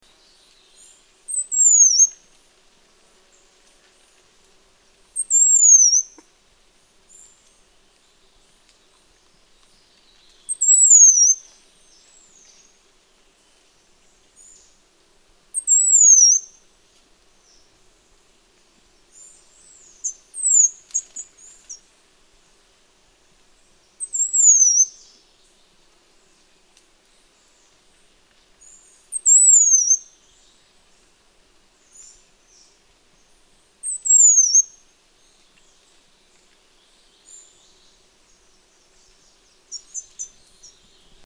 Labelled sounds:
Purplish-mantled Tanager (Iridosornis porphyrocephalus)
- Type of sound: song
- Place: Chical road, Carchi, Ecuador
- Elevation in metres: 2300
- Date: 2011-08-01 09:35
- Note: response to playback; song from one of a pair